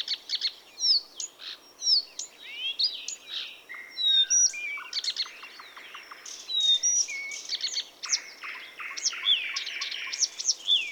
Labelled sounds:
Blyth's Reed Warbler (Acrocephalus dumetorum)